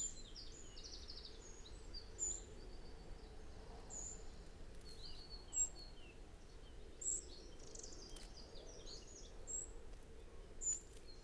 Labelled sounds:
Eurasian Wren (Troglodytes troglodytes)
- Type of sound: call